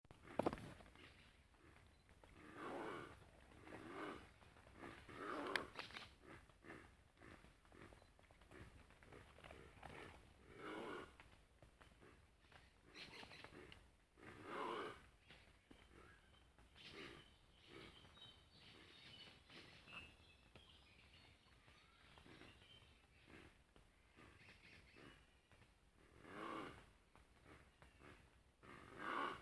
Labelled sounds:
Horned Guan (Oreophasis derbianus)
- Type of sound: alarm call
- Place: Los Tarrales Patulul, Suchitepequez, Guatemala
- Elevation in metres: 2100
- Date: 2016-09-17 7:25
- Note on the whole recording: Family group; two adults and two juveniles with reduced horns. Presumably in alarm because of human presence (4 persons)